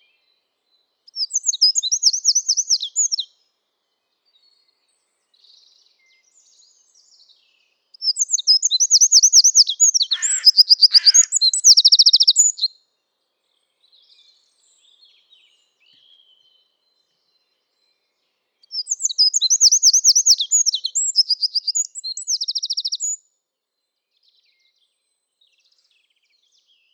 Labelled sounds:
Eurasian Wren (Troglodytes troglodytes)
- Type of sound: song